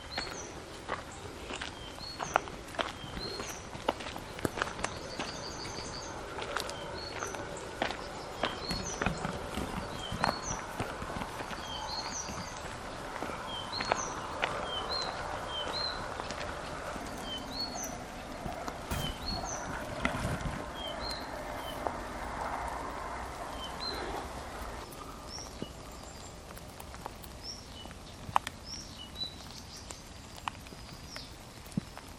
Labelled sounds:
Blyth's Reed Warbler (Acrocephalus dumetorum)
- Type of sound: song
- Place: Region Hannover (near Langenhagen), Niedersachsen, Germany
- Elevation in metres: 50
- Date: 2021-06-20 04:50
- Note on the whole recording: Tascam DR-05X – recording modified due to approaching thunderstorm with rain already starting. Recorded in grassland/ meadows with tree rows